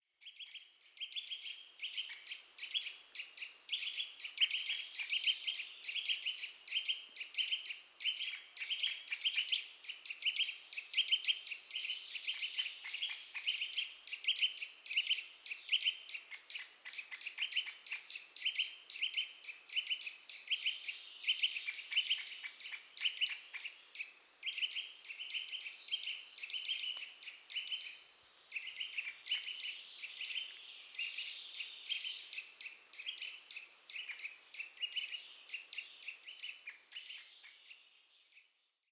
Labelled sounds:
Eurasian Nuthatch (Sitta europaea)
- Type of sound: call
- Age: adult
- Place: Chêne des Hindrés, Paimpont, France
- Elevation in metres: 140
- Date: 2023-03-27 11:35